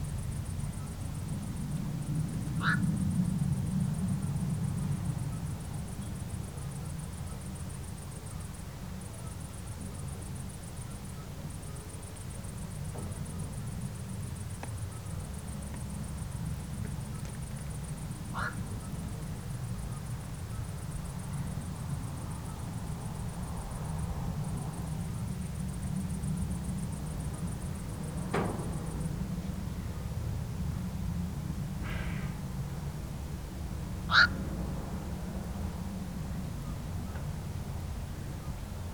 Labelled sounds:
Black-crowned Night Heron (Nycticorax nycticorax)
- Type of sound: nocturnal flight call
- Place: Lasseubetat, Pyrénées-Atlantiques, Nouvelle-Aquitaine, France
- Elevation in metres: 300
- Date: 2021-08-17 23:02